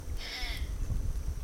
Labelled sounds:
Snail Kite (Rostrhamus sociabilis)
- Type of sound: call, flight call
- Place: Botucatu, São Paulo, Brazil
- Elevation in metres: 850
- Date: 2019-04-14 09:30